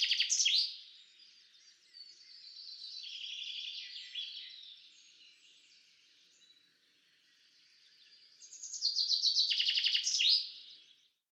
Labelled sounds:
Common Chaffinch (Fringilla coelebs)
- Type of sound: song